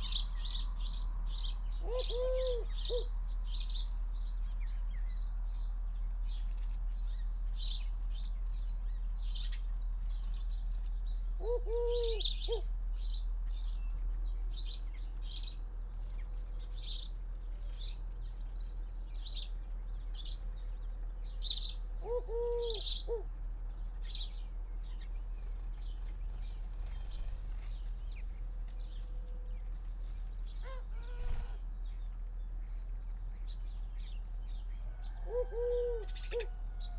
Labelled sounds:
Eurasian Collared Dove (Streptopelia decaocto)